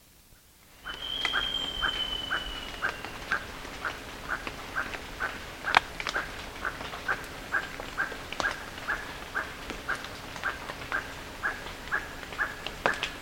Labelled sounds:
White-throated Toucanet (Aulacorhynchus albivitta)
- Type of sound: song
- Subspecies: griseigularis
- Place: Apía, Risaralda, Colombia
- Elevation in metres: 2620